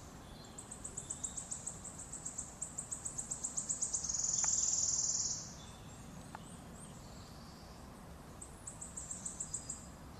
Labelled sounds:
Wood Warbler (Phylloscopus sibilatrix)